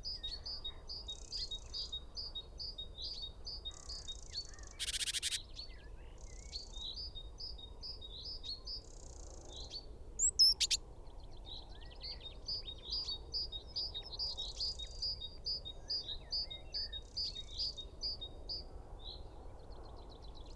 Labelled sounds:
Great Tit (Parus major)
- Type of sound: call